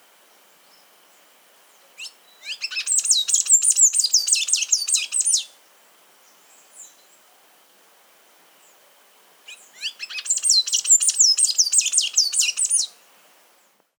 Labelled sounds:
Palm Tanager (Thraupis palmarum)
- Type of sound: song